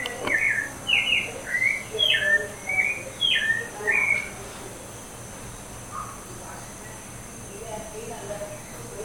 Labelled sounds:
Clay-colored Thrush (Turdus grayi)
- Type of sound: song
- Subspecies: casius
- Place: La Selva Biological Station, Costa Rica
- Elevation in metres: 50
- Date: 2018-03-12 16:30
- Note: Unknown song close by Research Station